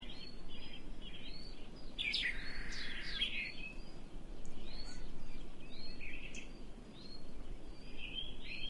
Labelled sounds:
Vegetarian Finch (Platyspiza crassirostris)
- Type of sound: call
- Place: Camino a Bahia Tortuga, Puerto Ayora, Santa Cruz, Galapagos, Ecuador
- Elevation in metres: 30
- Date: 2011-04-03 08:07
- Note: Single, short churr from a male. From about 10m